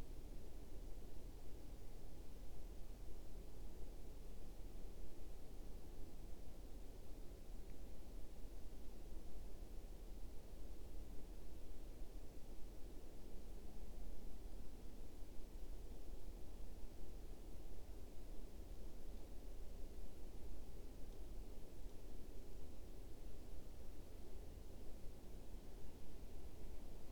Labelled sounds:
Great Grey Owl (Strix nebulosa)
- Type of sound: song